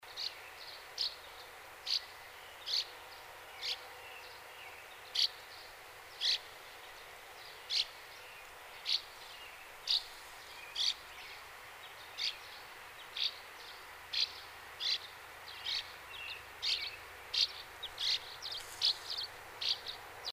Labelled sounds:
Northern Rough-winged Swallow (Stelgidopteryx serripennis)
- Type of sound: song
- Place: Whitemarsh (near Fort Washington), Montgomery County, Pennsylvania, United States
- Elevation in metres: 50
- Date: 2014-05-10 05:00
- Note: song one hour before dawn by low-flying bird